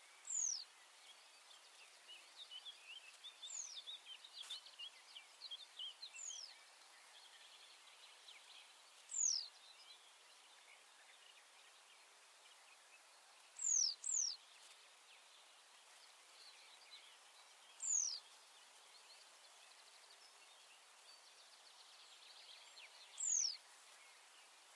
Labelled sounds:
Western Yellow Wagtail (Motacilla flava)
- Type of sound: call